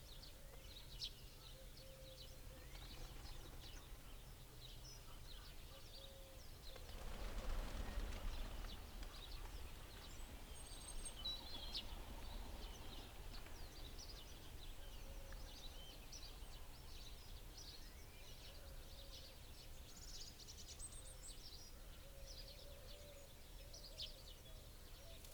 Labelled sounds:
Common Wood Pigeon (Columba palumbus)
- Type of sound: wing beats
- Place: Ryedale District, (near Helperthorpe), North Yorkshire, England, United Kingdom
- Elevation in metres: 80
- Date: 2021-01-31 08:14